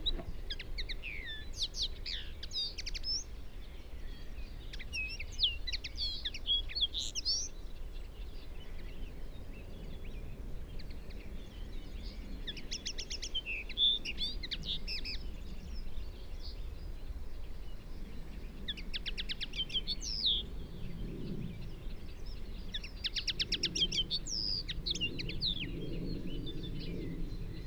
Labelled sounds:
Common Linnet (Linaria cannabina)
- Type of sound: song